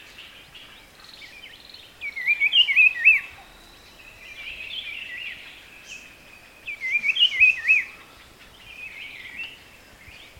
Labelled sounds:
Brown-cheeked Fulvetta (Alcippe poioicephala)
- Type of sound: song
- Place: eBird hotspot: Baan Song Nok, Kaeng Krachan, Thailand
- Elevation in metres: 150
- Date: 2014-03-16 08:00
- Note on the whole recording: Single birds low in trees around bird hide in the gardens at forest edge